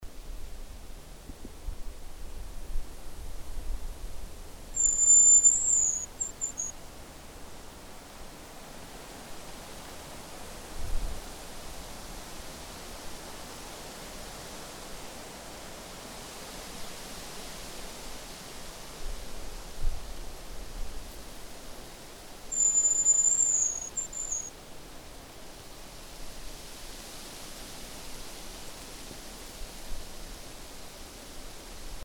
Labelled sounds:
Hazel Grouse (Tetrastes bonasia)
- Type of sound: call
- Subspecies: bonasia
- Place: Mētriena, Madona municipality, Latvia
- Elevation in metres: 110
- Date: 2009-08-24 03:00